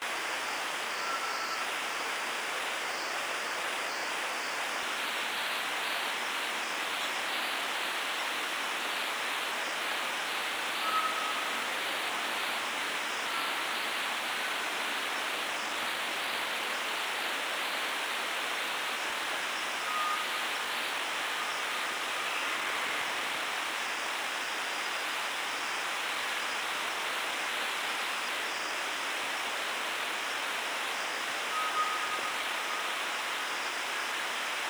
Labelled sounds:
Solitary Tinamou (Tinamus solitarius)
- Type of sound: song
- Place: Praia do Abraão, Ilha Grande, Angra dos Reis, Rio de Janeiro, Brazil
- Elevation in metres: 720
- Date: 1997-06-11 17:15
- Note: DCB 166-4